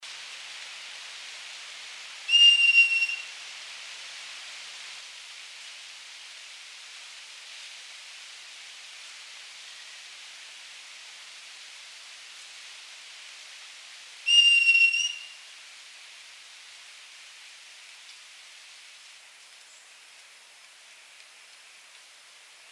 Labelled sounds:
Brown-winged Schiffornis (Schiffornis turdina)
- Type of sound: begging call
- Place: Estação Ecológica de Murici, Murici, Alagoas, Brazil
- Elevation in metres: 560
- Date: 2017-09-08 13:10
- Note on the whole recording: DCB 738-1,after imitation